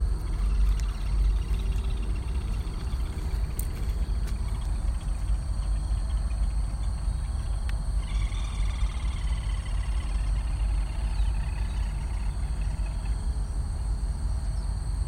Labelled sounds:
Ruddy-breasted Crake (Zapornia fusca)
- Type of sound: duet, song
- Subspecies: fusca
- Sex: female, male
- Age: adult
- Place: Marina East Drive, Singapore
- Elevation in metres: 0
- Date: 2022-01-03 06:30